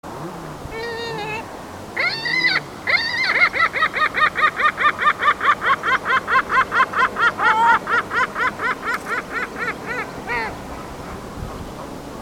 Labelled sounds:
Caspian Gull (Larus cachinnans)
- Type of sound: song
- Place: Kozlovskiy rayon, Chuvashia, Russian Federation
- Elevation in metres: 50
- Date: 2015-07-19 04:30